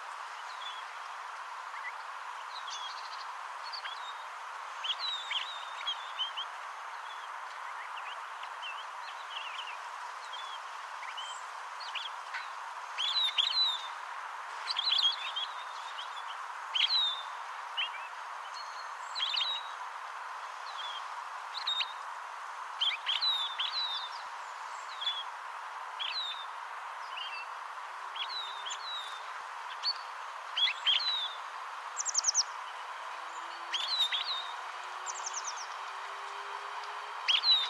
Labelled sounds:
Pine Grosbeak (Pinicola enucleator)